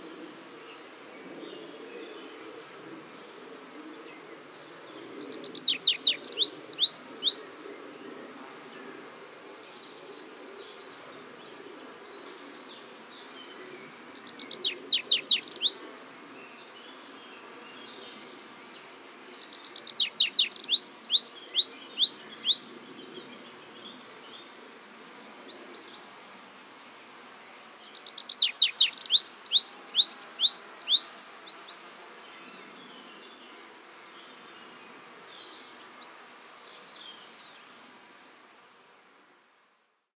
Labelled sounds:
Tree Pipit (Anthus trivialis)
- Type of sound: song